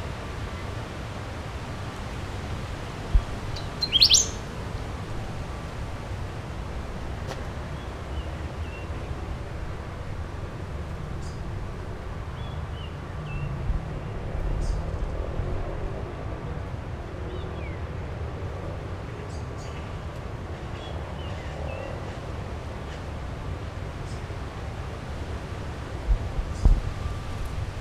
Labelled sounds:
Cabanis's Wren (Cantorchilus modestus)
- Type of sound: call